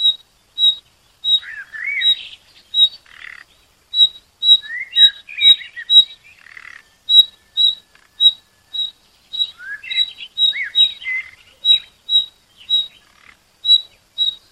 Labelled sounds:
Common Nightingale (Luscinia megarhynchos)
- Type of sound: call